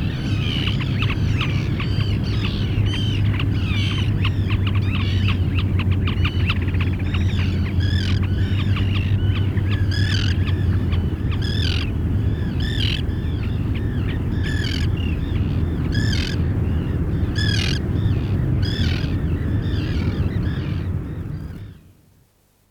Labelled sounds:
Semipalmated Plover (Charadrius semipalmatus)
- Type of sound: call